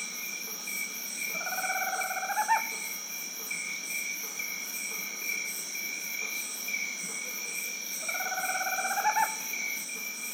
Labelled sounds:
Tropical Screech Owl (Megascops choliba)
- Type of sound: song